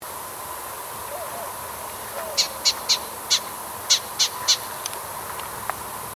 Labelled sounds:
Bell's Vireo (Vireo bellii)
- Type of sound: call
- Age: adult
- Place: Laguna Division Conservation Area, Yuma County, Arizona, United States
- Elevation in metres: 50
- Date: 2021-05-13 08:30
- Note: About 10m away in mesquite bosque